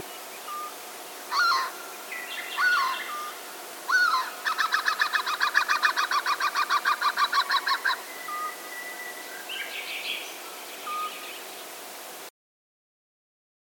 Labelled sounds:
Great Spotted Cuckoo (Clamator glandarius)
- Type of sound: nocturnal flight call
- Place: Solsonès (near Solsona), Lleida, Catalunya, Spain
- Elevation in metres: 700
- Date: 2021-05-22 04:00